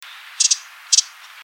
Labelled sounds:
Ruby-crowned Kinglet (Corthylio calendula)
- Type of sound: call
- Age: adult
- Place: Columbia Childrens Arboretum, Portland, Multnomah County, Oregon, United States
- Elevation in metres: 0
- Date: 2019-01-23 12:53